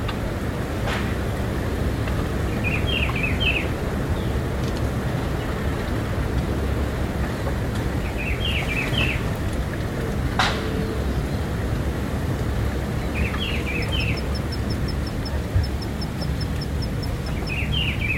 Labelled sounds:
Rufous-browed Peppershrike (Cyclarhis gujanensis)
- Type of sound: song